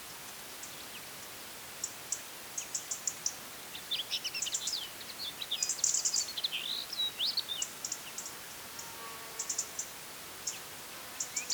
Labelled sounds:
Thekla's Lark (Galerida theklae)